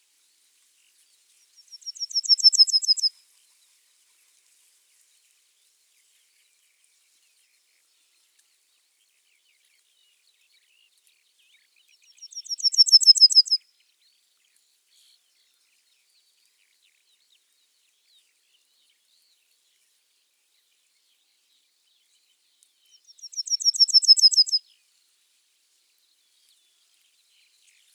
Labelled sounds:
Yellowhammer (Emberiza citrinella)
- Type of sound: song
- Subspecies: citrinella
- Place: Gmina Hańsk (near Wojciechów), włodawski, lubelskie, Poland
- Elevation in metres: 160
- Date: 2019-03-20 09:00